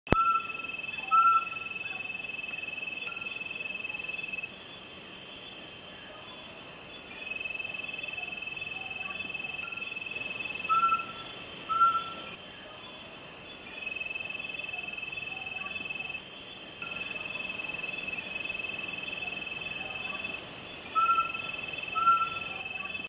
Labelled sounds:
Mountain Scops Owl (Otus spilocephalus)
- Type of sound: call
- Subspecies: vulpes
- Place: Fraser's Hill, Pahang, Malaysia
- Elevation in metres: 1300
- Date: 2020-07-16 21:30